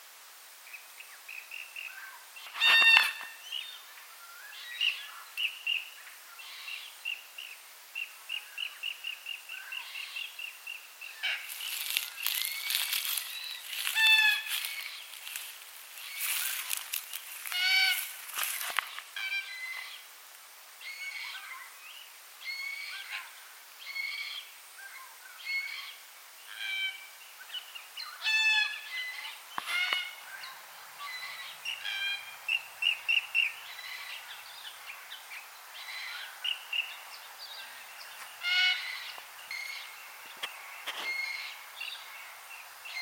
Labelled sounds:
Red-tailed Black Cockatoo (Calyptorhynchus banksii)
- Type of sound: call
- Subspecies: banksii
- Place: Litchfield National Park (near Litchfield Park), Un-Incorporated Area, Northern Territory, Australia
- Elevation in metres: 220
- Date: 2019-09-02 17:30
- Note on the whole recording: Calls from five individuals all perched separately at top of trees, about 15 meters high. All are facing westward toward setting sun, taking turns calling. All have their crested raised and move their crests while calling